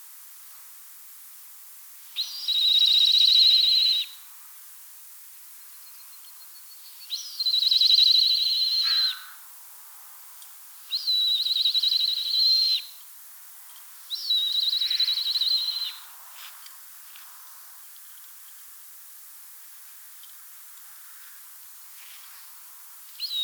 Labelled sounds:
Black Kite (Milvus migrans)
- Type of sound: begging call, call
- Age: juvenile
- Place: Egelsee (near Hofstetten), Landsberg am Lech, Upper Bavaria, Bavaria, Germany
- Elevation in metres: 650
- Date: 2022-07-27 09:35
- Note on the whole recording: at the edge of a little field forest sit two Black Kites, a young one and an adult, in a bigger distance from each other. The young one is calling loudly from time to time, for a long while. Seems not to be an "Ästling", so I am not sure, if "begging call" is still the right expression. Second part of a long recording. Same bird as in XC740480